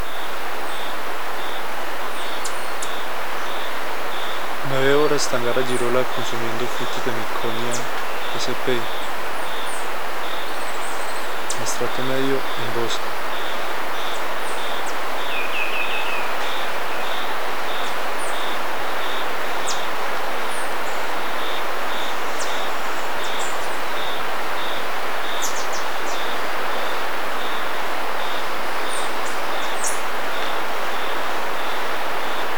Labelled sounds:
Bay-headed Tanager (Tangara gyrola)
- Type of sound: call
- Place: Parque Regional Barbas-Bremen, Filandia, Quindio. Sector Barbas, Colombia
- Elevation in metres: 1900
- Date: 2008-01-15 09:10
- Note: Ref: OHM021A 2722